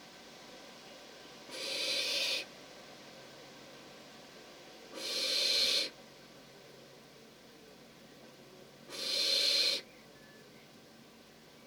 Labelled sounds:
Western Barn Owl (Tyto alba)
- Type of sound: begging call